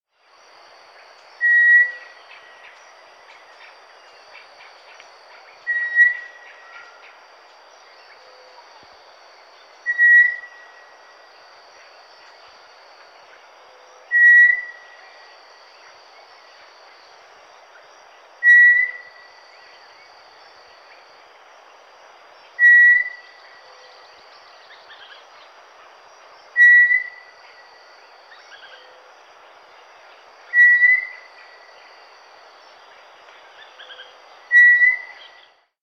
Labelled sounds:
Cinereous Tinamou (Crypturellus cinereus)
- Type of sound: song
- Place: Manu Amazonia Lodge, Cuzco, Peru
- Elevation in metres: 200
- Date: 1995-07-01 06:15
- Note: ID certainty 100%. (Archiv. tape 29 side A track 9 seq. A)